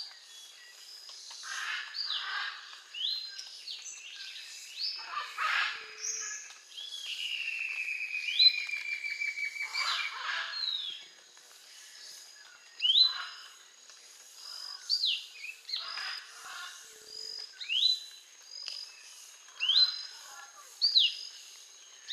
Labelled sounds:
Straight-billed Woodcreeper (Dendroplex picus)